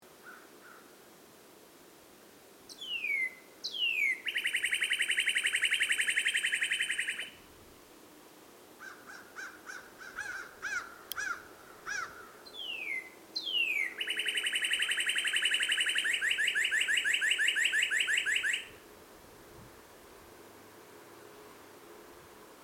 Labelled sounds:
Northern Cardinal (Cardinalis cardinalis)
- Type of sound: song
- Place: Powderhorn Park, Minneapolis, Hennepin, Minnesota, United States
- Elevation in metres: 260
- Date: 2013-03-16 07:00
- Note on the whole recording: Singing just before dawn from 2m up in a lilac bush in an urban residential neighborhood. Same territory as XC121457. Another cardinal can be heard counter-singing in background. Recorded from about 10m distance, using homemade parabolic reflector and Olympus LS-10S